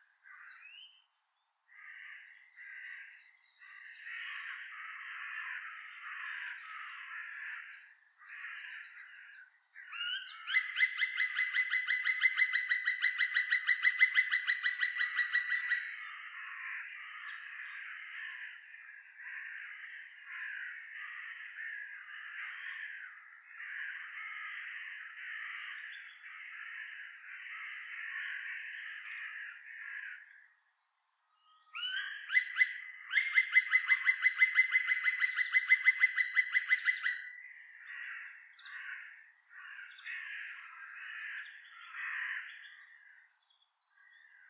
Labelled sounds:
Black Woodpecker (Dryocopus martius)
- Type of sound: song